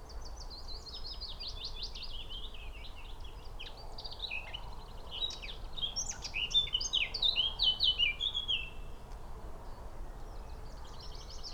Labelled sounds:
Eurasian Blackcap (Sylvia atricapilla)
- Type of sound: song